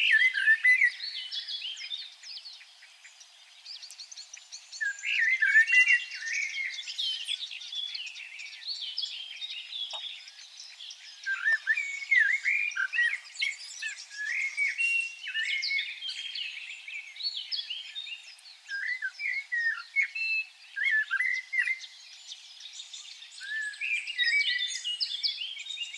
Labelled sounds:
Common Blackbird (Turdus merula)
- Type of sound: song